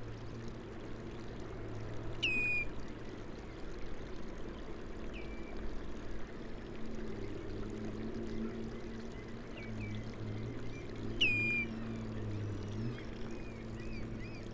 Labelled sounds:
Common Redshank (Tringa totanus)
- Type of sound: call